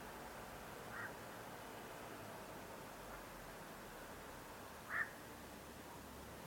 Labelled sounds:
Black-crowned Night Heron (Nycticorax nycticorax)
- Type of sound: flight call, nocturnal flight call
- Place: Bidasoaldea (near Hondarribia), Gipuzkoa, Euskadi, Spain
- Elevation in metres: 10
- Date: 2021-04-15 23:30